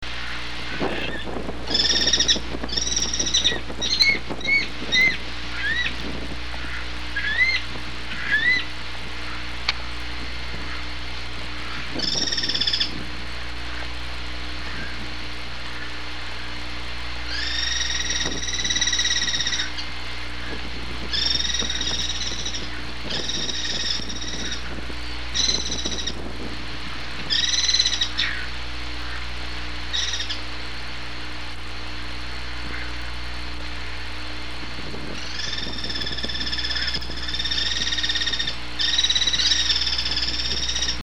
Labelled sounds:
Guira Cuckoo (Guira guira)
- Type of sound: alarm call
- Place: Praia do Gamela, Sirinhaém, Pernambuco, Brazil
- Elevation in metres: 0
- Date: 2003-08-03 9:00